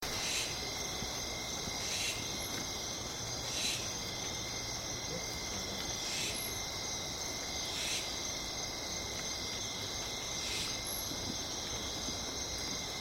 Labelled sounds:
American Barn Owl (Tyto furcata)
- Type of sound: call
- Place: Gómez Plata, Antioquia, Colombia
- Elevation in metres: 1600
- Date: 2015-01-31 21:30
- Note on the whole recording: Vocalizando en lo alto de una palma, posiblemente con nido; huevos rotos en la base de la palma